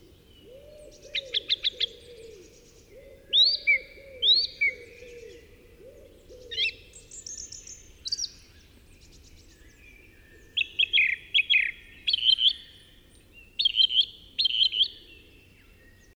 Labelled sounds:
Song Thrush (Turdus philomelos)
- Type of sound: song